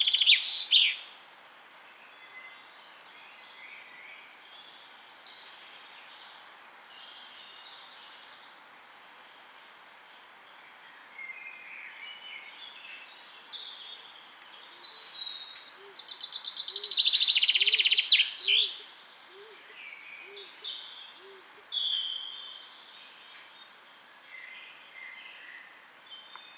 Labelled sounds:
Common Chaffinch (Fringilla coelebs)
- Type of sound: song